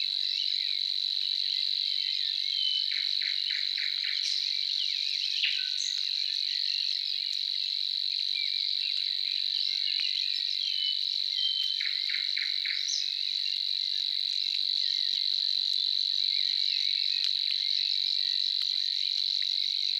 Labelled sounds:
Savi's Warbler (Locustella luscinioides)
- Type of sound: song